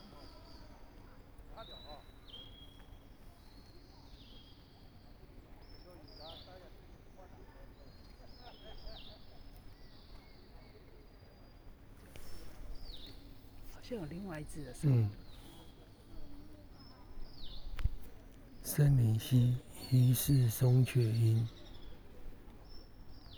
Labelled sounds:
Besra (Accipiter virgatus)
- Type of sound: call